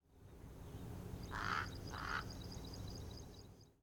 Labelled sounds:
Brown-necked Raven (Corvus ruficollis)
- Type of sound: flight call
- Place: Ain al-Fayda, Abu Dhabi, United Arab Emirates
- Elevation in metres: 220
- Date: 2020-12-03 09:00
- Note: Flight call of one passing over; one of 10 in area but mostly distant. Also Graceful Prinia